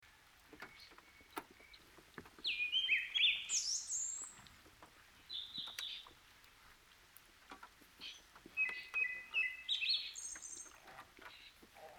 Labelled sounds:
Japanese Thrush (Turdus cardis)
- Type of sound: song
- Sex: male
- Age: adult
- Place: Haiwan Forest Park, Fengxian, Shanghai, China
- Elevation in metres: 0
- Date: 2023-06-17 08:28